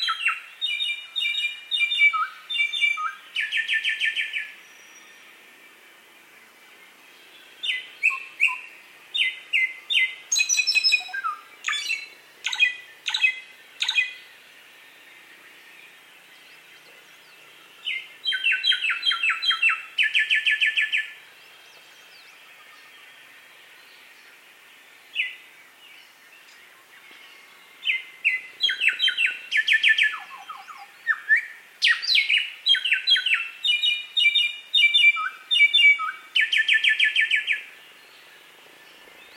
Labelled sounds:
Bare-throated Whistler (Pachycephala nudigula)
- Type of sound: song